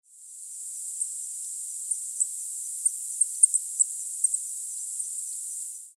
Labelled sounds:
Austral Negrito (Lessonia rufa)
- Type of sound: song
- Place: Puente Barral, Saladillo, Buenos Aires, Argentina
- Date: 2006-02-27